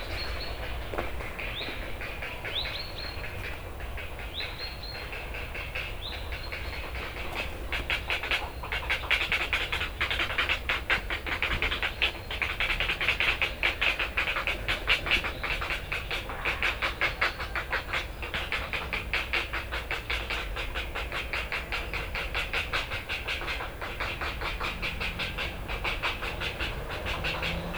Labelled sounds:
Grey Heron (Ardea cinerea)
- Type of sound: fledgling calls